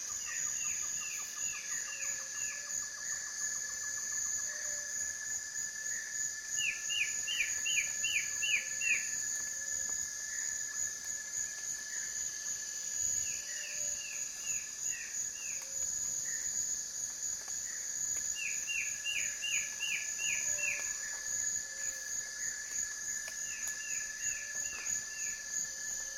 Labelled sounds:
Black-headed Antbird (Percnostola rufifrons)
- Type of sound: song